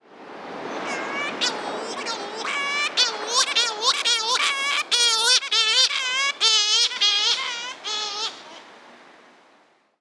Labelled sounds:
Cory's Shearwater (Calonectris borealis)
- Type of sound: flight call
- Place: Punta de Garajau, Madeira, Portugal
- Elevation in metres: 80
- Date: 2016-04-30 21:25
- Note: High-pass filtered (200Hz, 12dB)